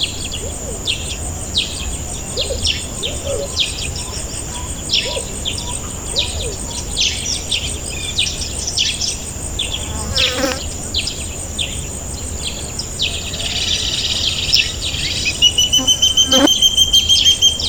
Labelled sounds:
Gabar Goshawk (Micronisus gabar)